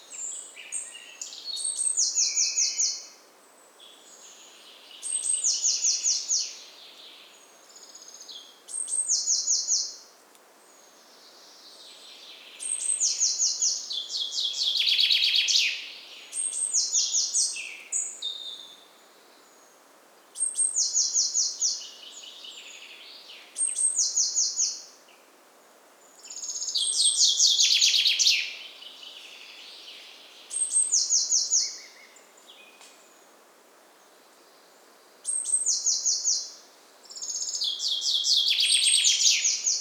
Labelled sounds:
Eurasian Blue Tit (Cyanistes caeruleus)
- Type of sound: song